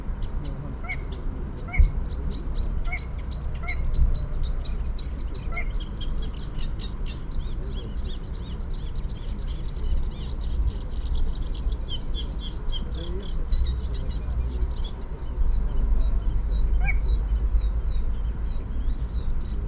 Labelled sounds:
Little Crake (Zapornia parva)
- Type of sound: song
- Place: Sorgenfridammen, Norway
- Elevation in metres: 0
- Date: 2021-06-01 20:39